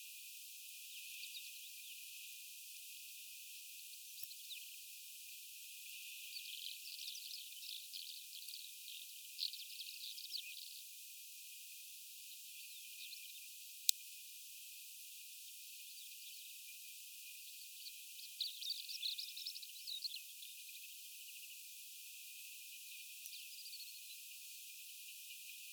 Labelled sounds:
Greater Short-toed Lark (Calandrella brachydactyla)
- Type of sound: song